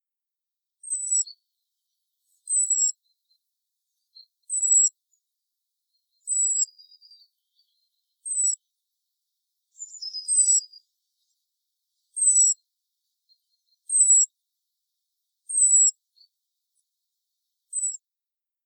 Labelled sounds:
European Robin (Erithacus rubecula)
- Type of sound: call
- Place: Essen-Kupferdreh, Ruhrgebiet, Nordrhein-Westfalen, Germany
- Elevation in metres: 100
- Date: 2017-01-27 15:46